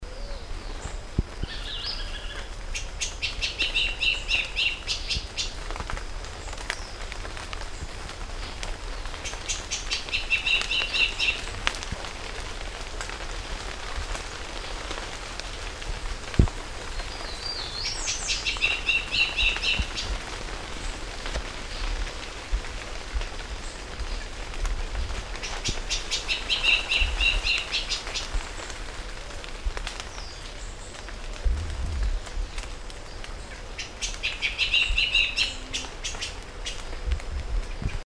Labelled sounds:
Red-crowned Ant Tanager (Habia rubica)
- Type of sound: song
- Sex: male
- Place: Piracicaba, São Paulo, Brazil
- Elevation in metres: 460
- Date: 2013-02-25 08:30